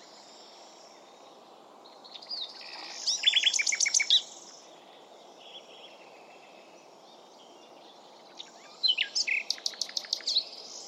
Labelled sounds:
Common Nightingale (Luscinia megarhynchos)
- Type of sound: song